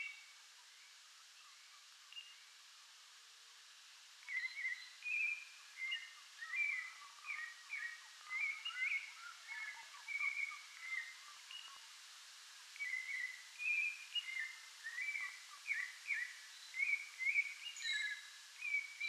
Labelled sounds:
Hauxwell's Thrush (Turdus hauxwelli)
- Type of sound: song